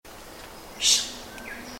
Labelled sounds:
Palawan Peacock-Pheasant (Polyplectron napoleonis)
- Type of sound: call
- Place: Palawan; St. Paul's Park, Philippines
- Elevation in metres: 4
- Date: 2010-04-22
- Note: Previously published on AVoCet as AV10576. Certainty: 100%. ID determined by: not specifically indicated; recordist normally sees birds recorded and indicates if any question; matches knowns. GPS: estimate from Google Earth. could be song